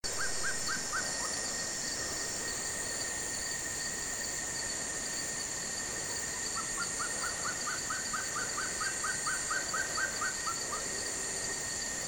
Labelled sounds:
Pale-vented Bush-hen (Amaurornis moluccana)
- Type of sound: call
- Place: 218 Old Boonjie Road, Topaz, Tablelands Regional, Queensland, Australia
- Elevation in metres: 800
- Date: 2020-12-24 18:30
- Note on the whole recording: Calling loudly and persistently from the long grass paddock of our neighbour, late afternoon, unusually prolonged as it called for at least 10 minutes